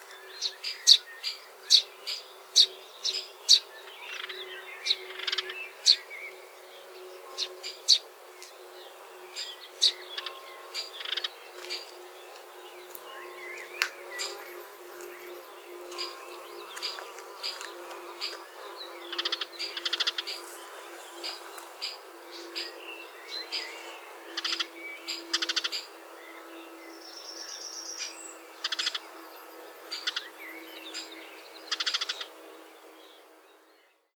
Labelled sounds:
Eurasian Tree Sparrow (Passer montanus)